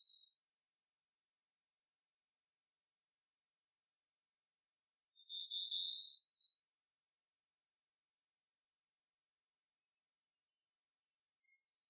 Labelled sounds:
Townsend's Warbler (Setophaga townsendi)
- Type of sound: song